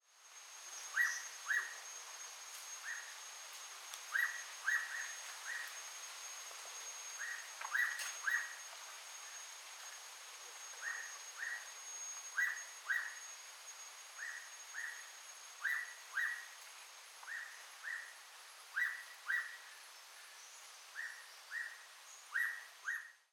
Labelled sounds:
Hooded Pitta (Pitta sordida)
- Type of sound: song
- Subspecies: cucullata
- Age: adult
- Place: San Kala Khiri national park, Thailand
- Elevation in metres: 100
- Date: 2023-05-21 11:30